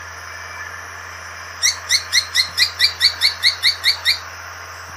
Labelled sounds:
Kaempfer's Tody-Tyrant (Hemitriccus kaempferi)
- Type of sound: song
- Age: adult
- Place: Joinville, Santa Catarina, Brazil
- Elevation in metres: 180
- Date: 2020-02-13 7:34